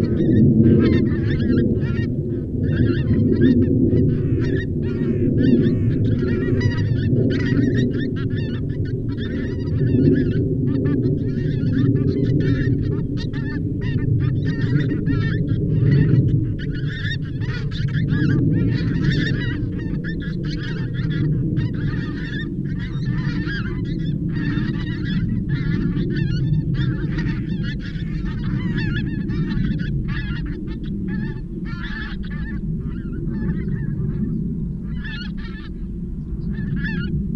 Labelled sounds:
Pink-footed Goose (Anser brachyrhynchus)